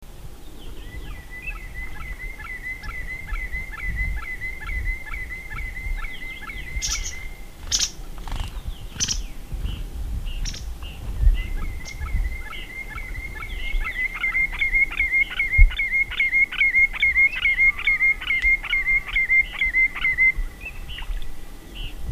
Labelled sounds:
Common Greenshank (Tringa nebularia)
- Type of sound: song
- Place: Milkovsky District, Kamchatka Krai, Russian Federation
- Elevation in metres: 60
- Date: 2008-06-12 05:00